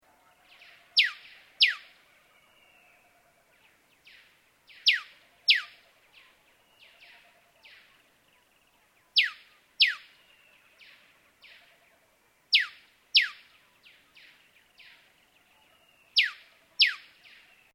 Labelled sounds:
Eastern Yellow Robin (Eopsaltria australis)
- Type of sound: call
- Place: Capertee Valley, NSW, Australia
- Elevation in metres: 377
- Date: 2005-09-01 5:45